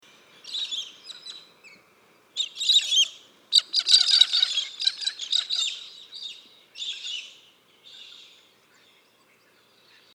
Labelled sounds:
Galah (Eolophus roseicapilla)
- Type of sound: flight call
- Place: Highfield Road (near Ambleside), Devonport City Council, Tasmania, Australia
- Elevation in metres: 40
- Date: 2019-08-24 9:00